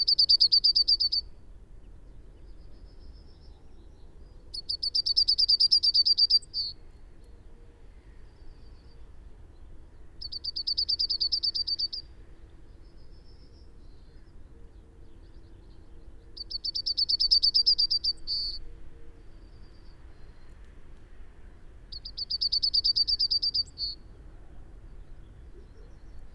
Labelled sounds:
Yellowhammer (Emberiza citrinella)
- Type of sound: song